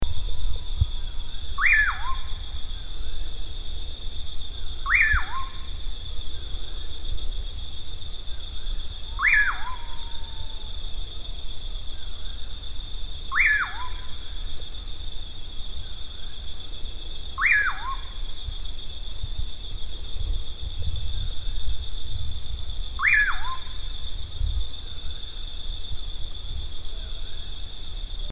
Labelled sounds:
Pauraque (Nyctidromus albicollis)
- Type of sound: song
- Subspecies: derbyanus
- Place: Forestal Belga (Cruce Caballero), San Pedro, Misiones, Argentina
- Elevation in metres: 420
- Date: 2019-10-10 21:00